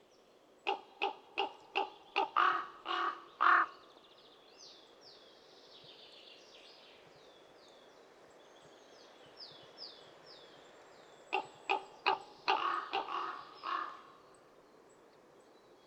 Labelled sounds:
Northern Raven (Corvus corax)
- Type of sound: call, flight call, song
- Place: Bellefontaine, Jura, Bourgogne-Franche-Comté, France
- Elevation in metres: 1300
- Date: 2021-04-19 06:30